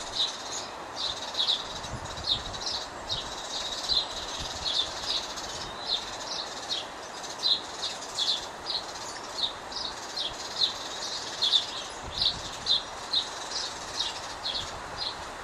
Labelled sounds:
Eurasian Tree Sparrow (Passer montanus)
- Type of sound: call